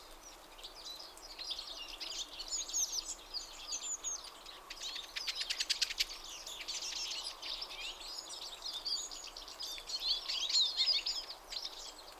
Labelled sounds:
Eurasian Siskin (Spinus spinus)